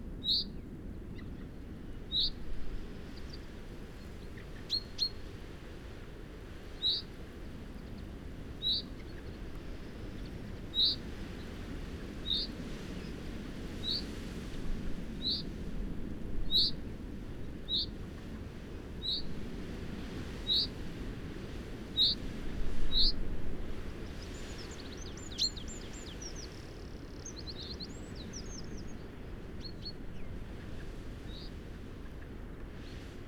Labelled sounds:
Common Chaffinch (Fringilla coelebs)
- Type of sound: call